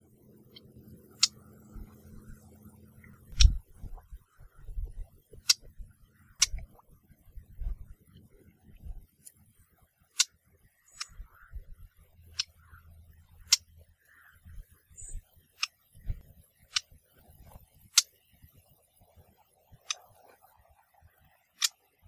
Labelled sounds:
Sedge Warbler (Acrocephalus schoenobaenus)
- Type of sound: call
- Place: Viellenave-d'Arthez, Pyrénées-Atlantiques, Aquitaine, France
- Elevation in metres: 150
- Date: 2012-07-26 10:30
- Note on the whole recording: 2 birds answering